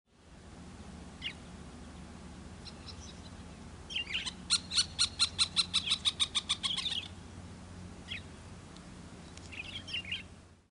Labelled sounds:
Arabian Woodpecker (Dendrocoptes dorae)
- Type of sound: call
- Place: Aseer Province, Saudi Arabia
- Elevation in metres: 1700
- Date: 2015-06-26 11:00